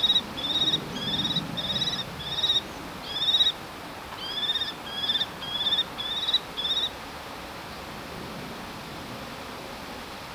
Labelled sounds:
Common Kestrel (Falco tinnunculus)
- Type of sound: call